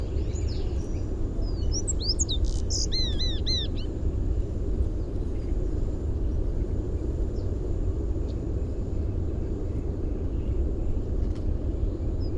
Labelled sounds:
Ruddy-breasted Seedeater (Sporophila minuta)
- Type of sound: song
- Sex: female
- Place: Laguna Palo verde, Cuyutlan, Armería Municipality, Colima, Mexico
- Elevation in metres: 10
- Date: 2016-05-18 10:00
- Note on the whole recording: Wildtronics mono amplified and DR05